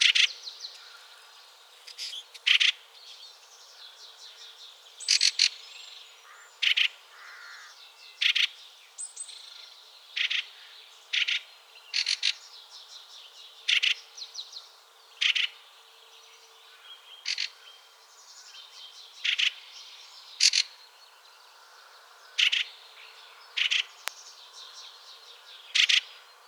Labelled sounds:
Fieldfare (Turdus pilaris)